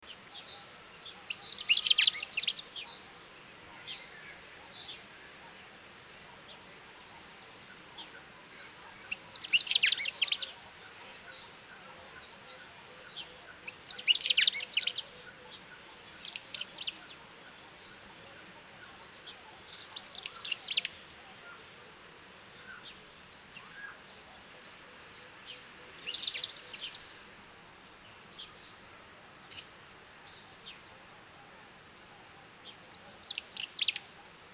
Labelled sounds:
Bar-breasted Firefinch (Lagonosticta rufopicta)
- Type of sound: song
- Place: Gibe Gorge, Ethiopia
- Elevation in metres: 1600
- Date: 2015-01-12 08:00
- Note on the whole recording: quiet song from a male perched hidden in a tall bush in the brushy understory of tall riverside forest with lots of openings